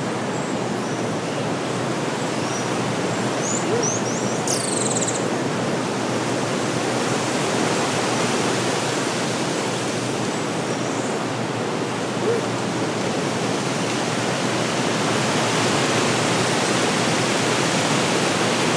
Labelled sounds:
Trinidad Motmot (Momotus bahamensis)
- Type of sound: song